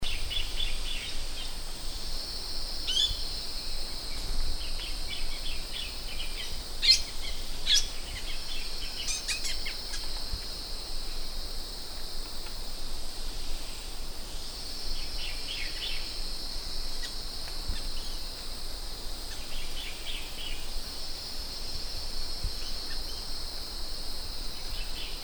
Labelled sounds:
Buff-vented Bulbul (Iole crypta)
- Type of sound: call
- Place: Ulu Mudah, Kedah (nr Earth Lodge), Malaysia
- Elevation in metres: 135
- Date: 2011-11-13 13:00